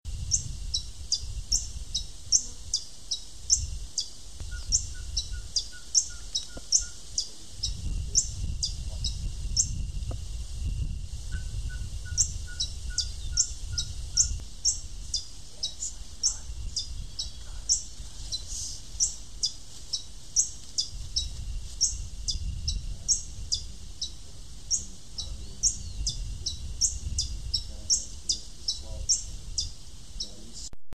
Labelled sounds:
White-vented Violetear (Colibri serrirostris)
- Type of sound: call
- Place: Londrina - PR, Brazil
- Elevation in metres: 600
- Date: 2010-05-07 10:40